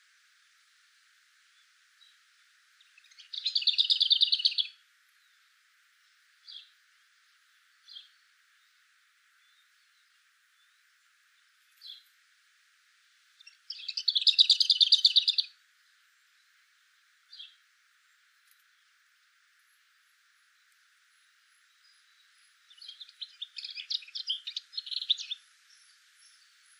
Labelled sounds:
Lesser Whitethroat (Curruca curruca)
- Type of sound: song